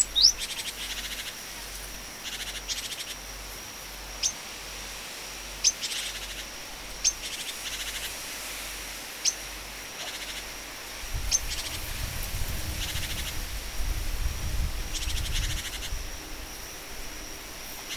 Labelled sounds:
Great Tit (Parus major)
- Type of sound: song